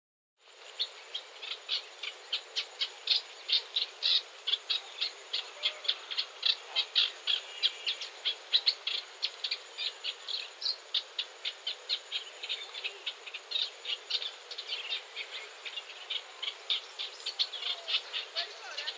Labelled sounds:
African Reed Warbler (Acrocephalus baeticatus)
- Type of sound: song
- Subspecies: cinnamomeus
- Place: Ondango Swamp, Homa Bay County, Kenya
- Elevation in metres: 1200
- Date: 2018-11-13 10:00